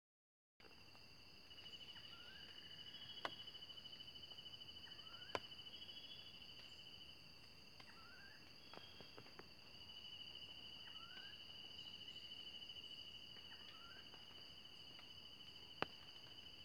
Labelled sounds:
Ruddy Foliage-gleaner (Clibanornis rubiginosus)
- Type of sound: call
- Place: RNA Arrierito Antioqueño, Anorí, Antioquia, Colombia
- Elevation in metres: 1800
- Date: 2016-09-27 08:00